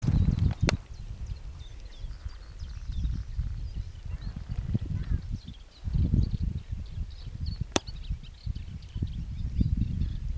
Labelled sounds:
Common Chiffchaff (Phylloscopus collybita)
- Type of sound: song
- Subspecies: abietinus
- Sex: male
- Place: Apanasenkovskiy rayon, Stavropolskiy kray, Russian Federation
- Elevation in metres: 10
- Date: 2017-04-14 08:30